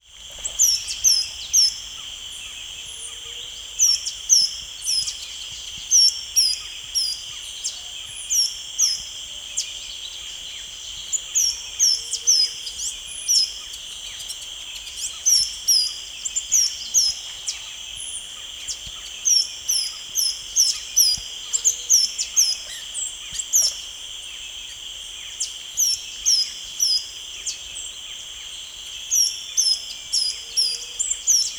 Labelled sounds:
Blue-backed Tanager (Cyanicterus cyanicterus)
- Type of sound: song
- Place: Ramal Pau de Rosa, Manaus, Amazonas, Brazil
- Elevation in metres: 90
- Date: 2019-03-23 10:00
- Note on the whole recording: A group of three were seen high up in canopy